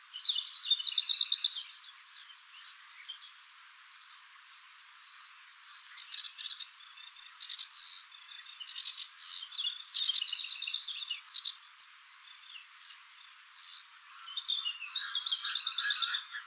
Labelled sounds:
Lesser Whitethroat (Curruca curruca)
- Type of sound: song
- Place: Westbroek, De Bilt, Utrecht, Netherlands
- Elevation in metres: 0
- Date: 2017-04-22 14:18